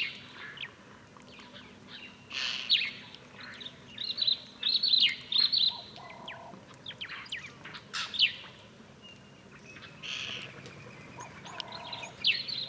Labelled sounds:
Long-billed Crombec (Sylvietta rufescens)
- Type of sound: song